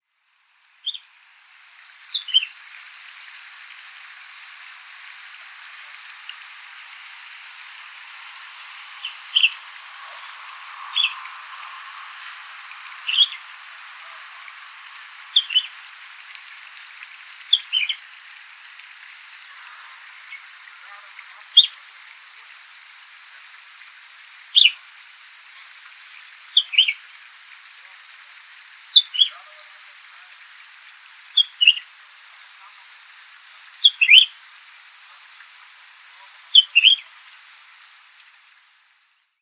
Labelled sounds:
Common Bulbul (Pycnonotus barbatus)
- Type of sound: song
- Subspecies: arsinoe
- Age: adult
- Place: Gazirat Al Awameyah (near Luxor), Luxor, Luxor Governorate, Egypt
- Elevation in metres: 80
- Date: 2022-09-22 07:00